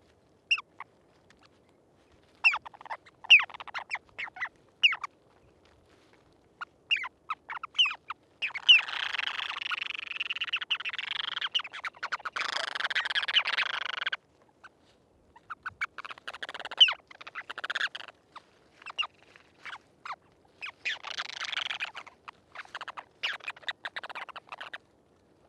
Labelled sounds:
Ruddy Turnstone (Arenaria interpres)
- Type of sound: call